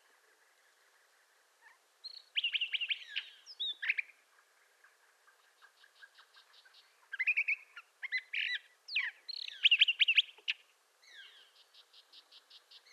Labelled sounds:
Curve-billed Thrasher (Toxostoma curvirostre)